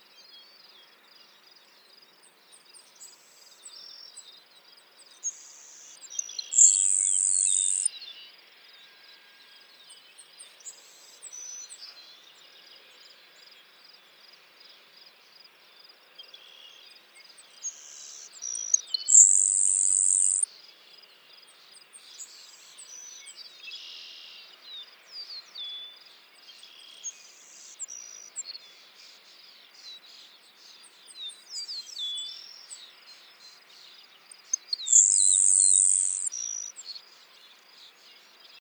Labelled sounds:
Grasshopper Sparrow (Ammodramus savannarum)
- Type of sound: song